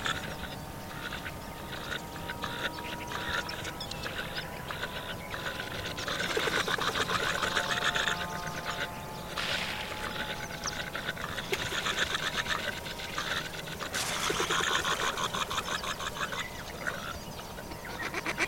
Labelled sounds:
Cape Shoveler (Spatula smithii)
- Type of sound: song